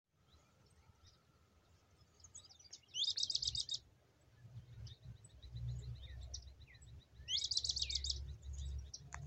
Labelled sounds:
Bran-colored Flycatcher (Myiophobus fasciatus)
- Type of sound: song
- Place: Imbabura: Laguna de Yahuarcocha, Ecuador
- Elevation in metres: 2200
- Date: 2022-12-23 08:41